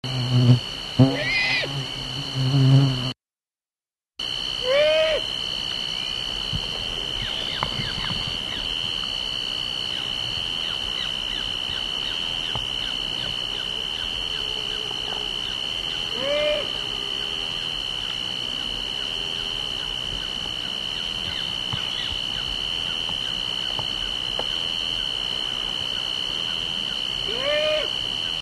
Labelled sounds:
Great Horned Owl (Bubo virginianus)
- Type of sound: call
- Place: General location in Beni Department, Bolivia
- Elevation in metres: 125
- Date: 1999-07-23
- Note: A young bird? At dusk